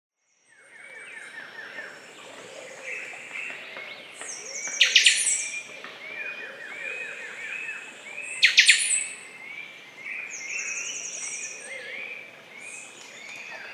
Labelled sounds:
Buffy-fronted Seedeater (Sporophila frontalis)
- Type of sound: song
- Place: Parque Natural Augusto Rushi, São José dos Campos, SP, Brazil
- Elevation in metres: 750
- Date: 2016-09-11 08:30
- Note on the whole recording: Recorded in a fragment (640 hec.) of Atlantic Forest